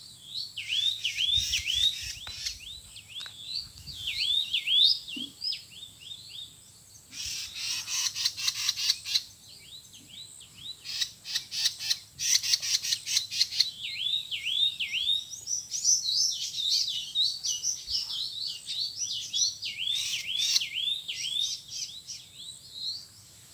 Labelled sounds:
Bar-breasted Honeyeater (Ramsayornis fasciatus)
- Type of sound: call
- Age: adult
- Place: Fogg Dam, Litchfield Municipality, Northern Territory, Australia
- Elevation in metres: 10
- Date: 2022-02-12 08:44
- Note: squeaky scolding-type calls made by one of a nesting pair